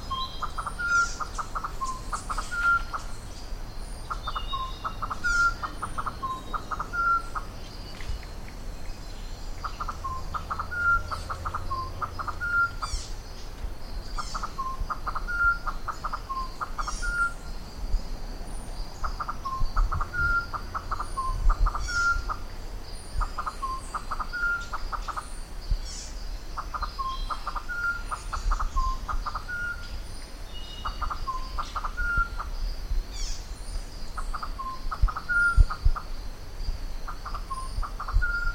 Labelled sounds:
Song Wren (Cyphorhinus phaeocephalus)
- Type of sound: song